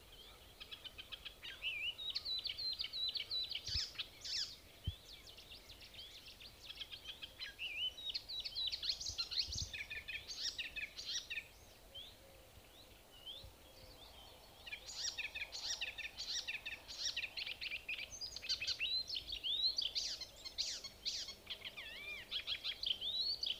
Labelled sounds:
Icterine Warbler (Hippolais icterina)
- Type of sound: song